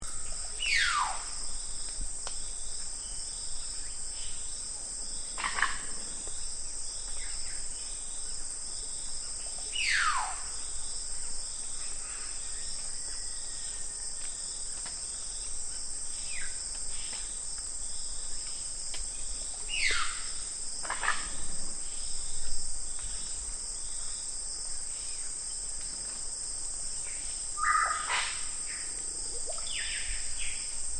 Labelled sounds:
Casqued Oropendola (Cacicus oseryi)
- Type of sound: call, song
- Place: Manu Learning Center, Madre de Dios, Peru
- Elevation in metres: 500
- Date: 2011-06-22 16:18
- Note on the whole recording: The main 'eeeYOWWW' song, with harsh calls and occasional wing rustling